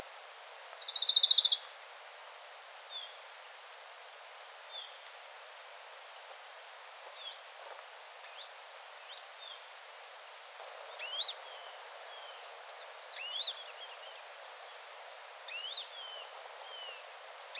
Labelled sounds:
Western Bonelli's Warbler (Phylloscopus bonelli)
- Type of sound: call, song
- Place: Valle de Lecrín (near Lentegí), Granada, Andalusia, Spain
- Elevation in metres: 1300
- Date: 2023-04-02 10:30